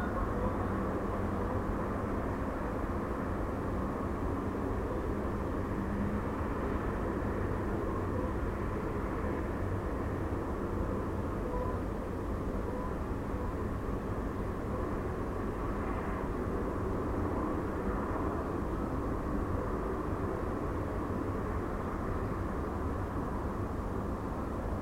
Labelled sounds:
Canada Goose (Branta canadensis)
- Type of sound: nocturnal flight call